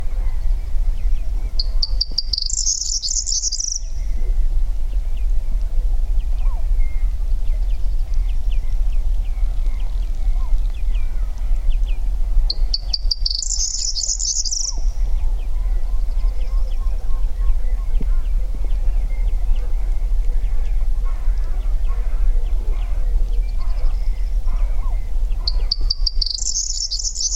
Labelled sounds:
Corn Bunting (Emberiza calandra)
- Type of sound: song
- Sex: male
- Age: adult
- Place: Råbäcken, Gräsgård, Sweden
- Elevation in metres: 10
- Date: 2023-05-24 21:20
- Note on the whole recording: Another male is heard singing in the background